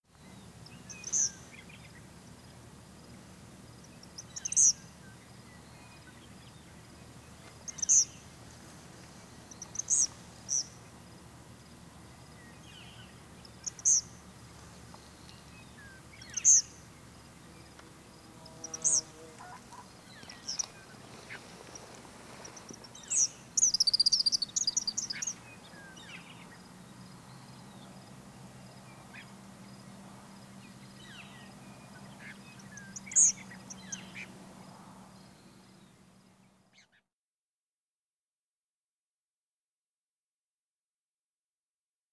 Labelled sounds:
Eastern Kingbird (Tyrannus tyrannus)
- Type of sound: song
- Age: adult
- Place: Bridgeport State Park, Washington, United States
- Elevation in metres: 340
- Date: 1996-06-13 09:30
- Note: Stereo with two Sennheiser mics with an analog cassette recorder